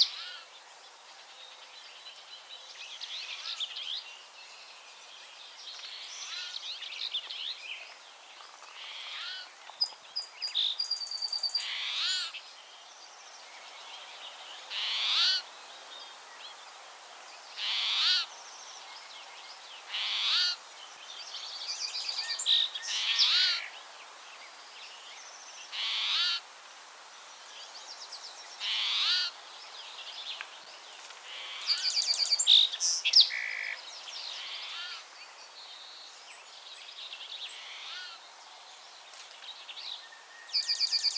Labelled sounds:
Song Sparrow (Melospiza melodia)
- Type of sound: song